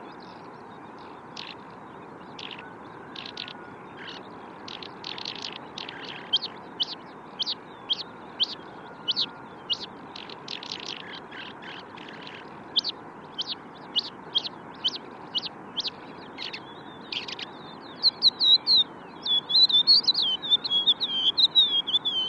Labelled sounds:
Mediterranean Short-toed Lark (Alaudala rufescens)